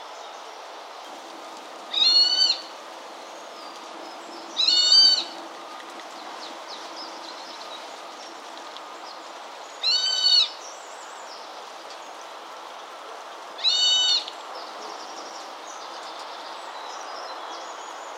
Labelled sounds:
Water Rail (Rallus aquaticus)
- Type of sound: call